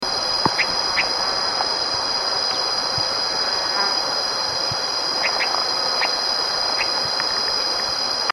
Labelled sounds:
Greater Double-collared Sunbird (Cinnyris afer)
- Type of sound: call
- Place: Mt Sheba, South Africa
- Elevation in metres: 1700
- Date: 2009-12-30 13:21